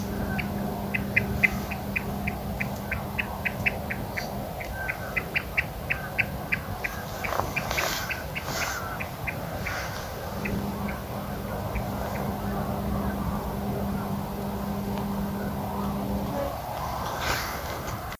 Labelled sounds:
European Nightjar (Caprimulgus europaeus)
- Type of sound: alarm call
- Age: adult
- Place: Great Britain (near Hatfield), South Yorkshire, England, United Kingdom
- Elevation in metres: 0
- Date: 2021-08-10 01:00
- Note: Agitated bird near a nest site